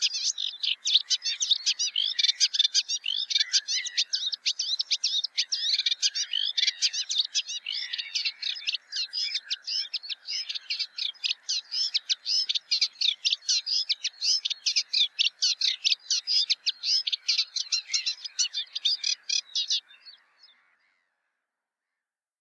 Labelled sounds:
Eurasian Reed Warbler (Acrocephalus scirpaceus)
- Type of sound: song